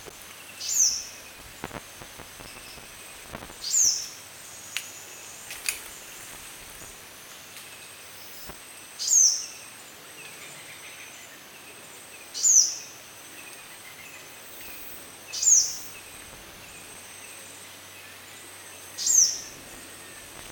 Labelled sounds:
Copper-throated Sunbird (Leptocoma calcostetha)